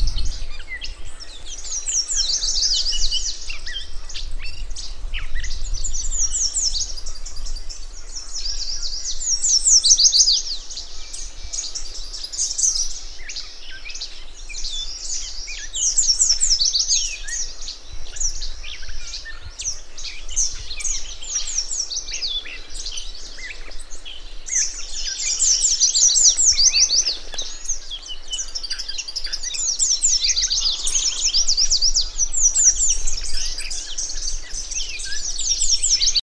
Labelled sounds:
American Yellow Warbler (Setophaga aestiva)